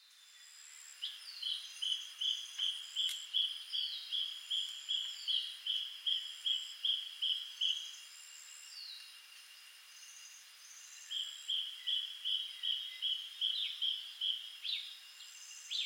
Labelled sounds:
Sharpe's Apalis (Apalis sharpii)
- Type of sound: song
- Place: Parc National de la Forêt du Banco, Abidjan, Ivory Coast
- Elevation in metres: 30
- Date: 2016-07-24 11:00
- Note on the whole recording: Also a probable Thick-billed Honeyguide singing in background (from 00:14, cf. XC328696)